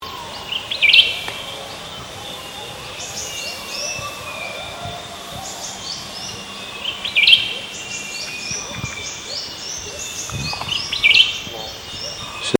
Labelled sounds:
Blue-winged Leafbird (Chloropsis moluccensis)
- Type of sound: call
- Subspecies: moluccensis
- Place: Batang Toru, Tapanuli Selatan, North Sumatra, Indonesia
- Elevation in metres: 30
- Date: 2003-06-27 07:00